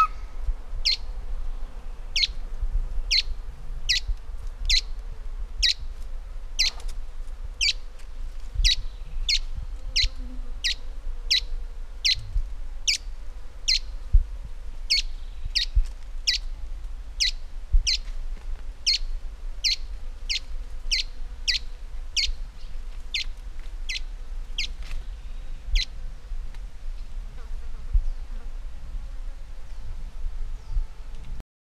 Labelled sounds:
Sooty-fronted Spinetail (Synallaxis frontalis)
- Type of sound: call